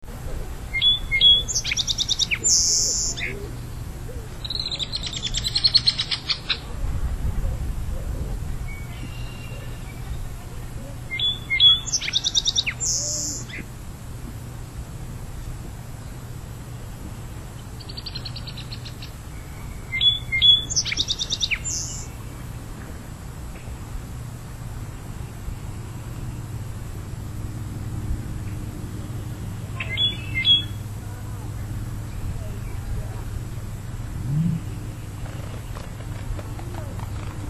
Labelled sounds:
Song Sparrow (Melospiza melodia)
- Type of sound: song
- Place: Morgan Lake, San Juan County, New Mexico, United States
- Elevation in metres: 1600
- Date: 2016-06-04 18:00